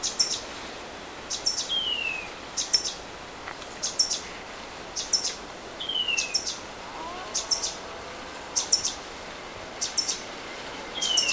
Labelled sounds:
Lesser Violetear (Colibri cyanotus)
- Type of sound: song